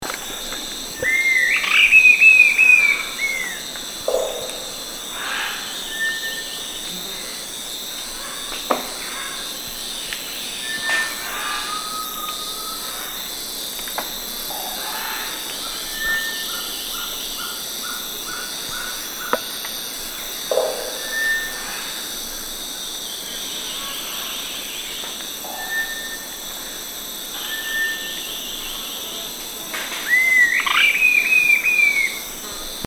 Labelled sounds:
Dusky-tailed Flatbill (Ramphotrigon fuscicauda)
- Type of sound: canto
- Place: Reserva do Seu Luis, Couto Magalhaes-TO, Tocantins, Brazil
- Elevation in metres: 170
- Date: 2016-03-08 08:15
- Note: habitat:Transição (amaz./cerr.) - Mata Ciliar; recorder:Sony PCM-M10; microphone:Sennheiser ME-066; volume setting:7.; weather:Nublado